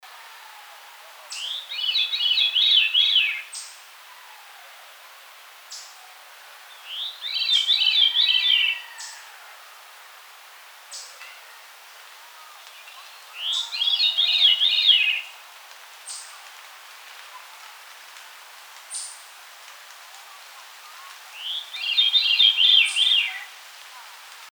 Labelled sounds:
Veery (Catharus fuscescens)
- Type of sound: song
- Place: Kettle Moraine State Park, North Unit, Wisconsin, United States
- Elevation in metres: 320
- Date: 2016-06-04 16:02
- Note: Same individual as XC320423 and XC320426